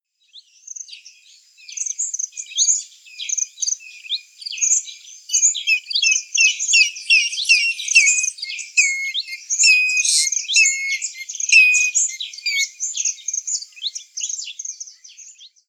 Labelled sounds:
African Grey Hornbill (Lophoceros nasutus)
- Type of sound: song
- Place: Kombo East, West Coast Region, Gambia
- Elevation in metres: 10
- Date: 2018-10-20 08:56